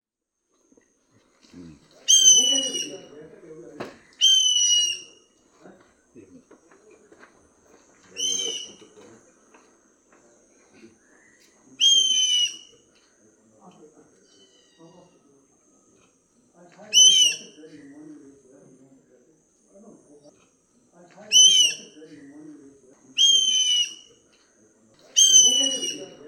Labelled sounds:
Indian Grey Hornbill (Ocyceros birostris)
- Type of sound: call
- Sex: male
- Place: Pench NP, Seoni, Madhya Pradesh, India
- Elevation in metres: 500
- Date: 2022-12-02 08:00